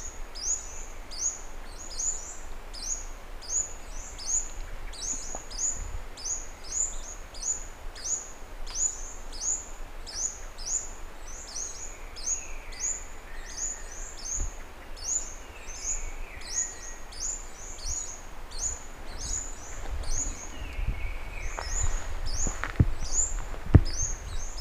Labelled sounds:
Madeira Firecrest (Regulus madeirensis)
- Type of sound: call